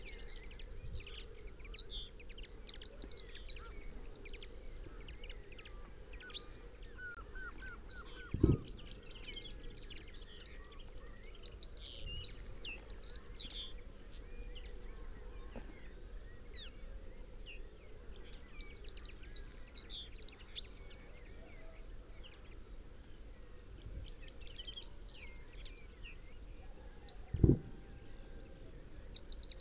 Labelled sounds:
Corn Bunting (Emberiza calandra)
- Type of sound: call, song
- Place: Ryedale District (near West Lutton), North Yorkshire, England, United Kingdom
- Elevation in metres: 100
- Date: 2012-05-06 06:17
- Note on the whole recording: Pair of cornbunting singing soundscape ... not filtered ... parabolic ... bird scarers ... some recordist noise ... bird scarers